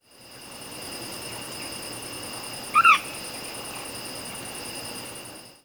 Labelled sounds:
Common Moorhen (Gallinula chloropus)
- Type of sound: call, nocturnal, prrrru call
- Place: Marjal dels Moros (Sagunt), Valencia, Comunidad Valenciana, Spain
- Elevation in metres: 0
- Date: 2020-06-17 23:05